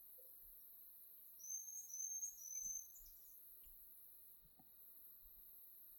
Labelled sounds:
Buff-banded Tyrannulet (Mecocerculus hellmayri)
- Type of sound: call
- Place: Florida, Departamento de Santa Cruz, Bolivia
- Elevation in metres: 2100
- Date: 2021-03-10 10:49
- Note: Probably the same specie as mystery XC630912, the bird is calling once in 0.5 -5 minute pace always 3 notes at the same pace. In the understory of Yungas Elfen Forest, it is not responding to playback but hardly any bird does in this period. It seems to call the entire day and is not rare in this habitat. The sound is like a Buff-banded Tyrannulet but it seems to stay nearer to the ground is our opinion